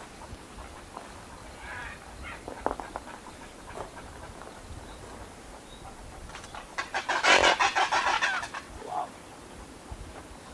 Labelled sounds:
Swallow-tailed Gull (Creagrus furcatus)
- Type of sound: song